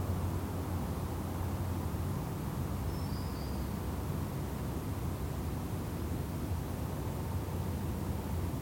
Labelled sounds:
Common Sandpiper (Actitis hypoleucos)
- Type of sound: nocturnal flight call
- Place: Kalmthout, Antwerpen, Vlaanderen, Belgium
- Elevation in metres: 20
- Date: 2020-08-28 02:00